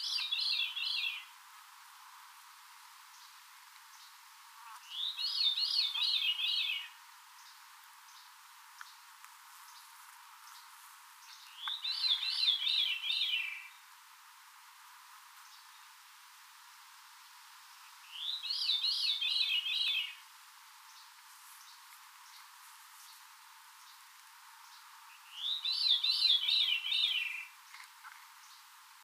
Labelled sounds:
Veery (Catharus fuscescens)
- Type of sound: song